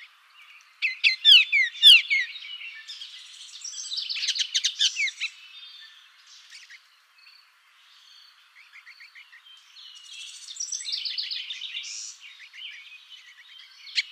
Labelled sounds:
Bullock's Oriole (Icterus bullockii)